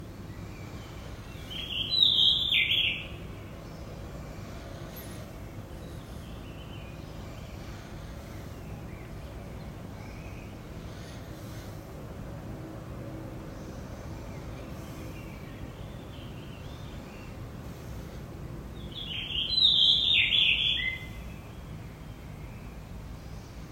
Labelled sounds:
Blue Rock Thrush (Monticola solitarius)
- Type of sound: call
- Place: Catania, Sicily, Italy
- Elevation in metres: 70
- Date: 2022-05-27 05:00
- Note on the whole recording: Urban environment